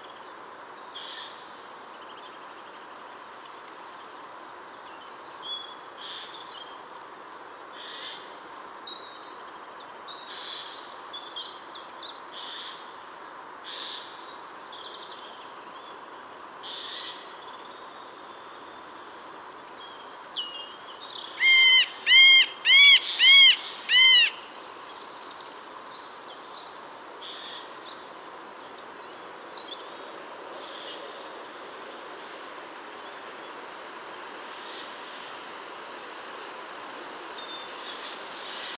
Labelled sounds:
Middle Spotted Woodpecker (Dendrocoptes medius)
- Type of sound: song